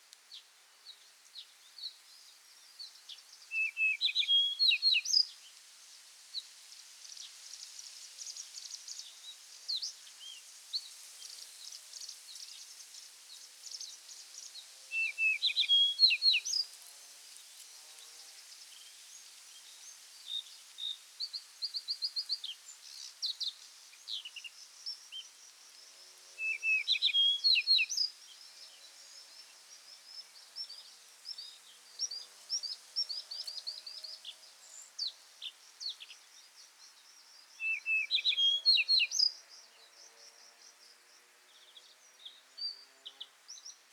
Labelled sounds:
Bluethroat (Luscinia svecica)
- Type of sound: song